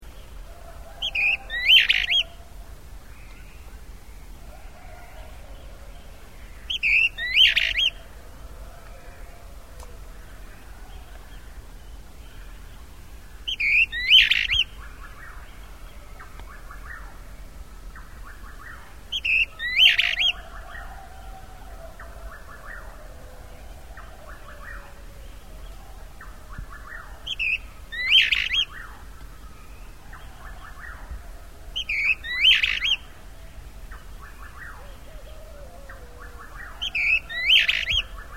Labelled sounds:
Highland Elaenia (Elaenia obscura)
- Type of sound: Song
- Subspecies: obscura
- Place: Pampa Grande, Tariquia, Tarija, Bolivia
- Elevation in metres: 1050
- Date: 1992-10-06 5:35